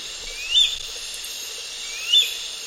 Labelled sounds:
Variable Goshawk (Accipiter hiogaster)
- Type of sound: call
- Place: Weda, Central Halmahera, North Maluku, Indonesia
- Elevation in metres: 200
- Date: 2013-09-16 18:30